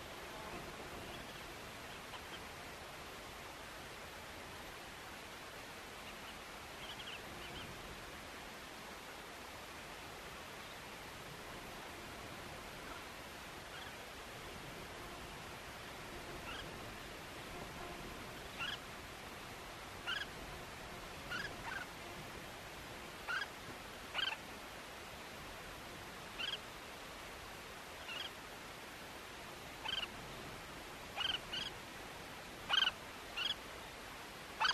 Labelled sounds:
Collared Pratincole (Glareola pratincola)